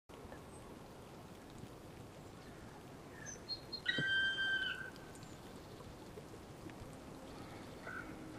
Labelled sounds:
Black Woodpecker (Dryocopus martius)
- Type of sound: call
- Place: Brandenburg (near Königs Wusterhausen), Brandenburg, Germany
- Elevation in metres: 60
- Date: 2017-02-26 07:50